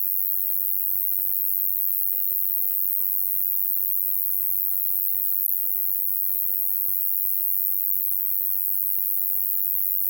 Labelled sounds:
Large Conehead (Ruspolia nitidula)
- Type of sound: calling song